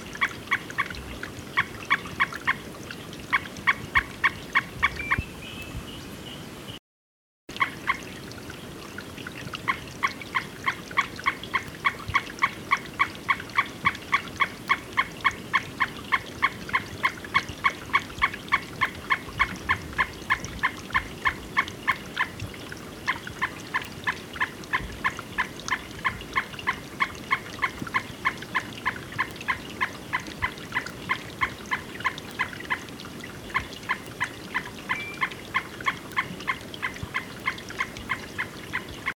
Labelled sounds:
Blackish Tapaculo (Scytalopus latrans)
- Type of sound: song